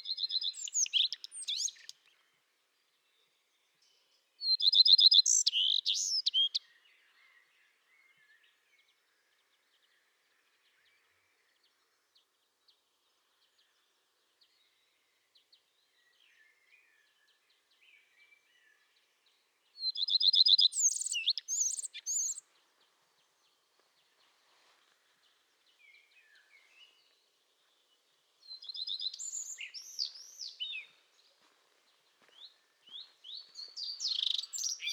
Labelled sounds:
Common Redstart (Phoenicurus phoenicurus)